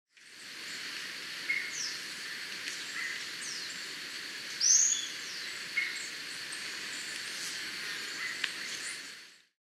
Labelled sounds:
Yellowish Flycatcher (Empidonax flavescens)
- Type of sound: call
- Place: Cerro Colorado, Panama
- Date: 2015-02-28 9:00